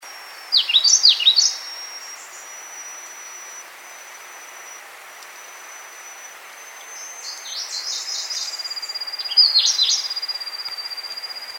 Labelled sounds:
Bianchi's Warbler (Phylloscopus valentini)
- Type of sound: song
- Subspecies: valentini
- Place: Wu Yi-Peng, Sichuan, China
- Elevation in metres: 2400
- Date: 2006-04-24 11:00